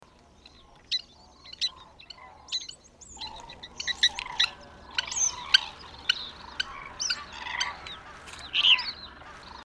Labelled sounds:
Quailfinch (Ortygospiza atricollis)
- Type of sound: call
- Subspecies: fuscocrissa
- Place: Lake Chelekleka, Ethiopia
- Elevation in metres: 1900
- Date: 2015-01-11 08:30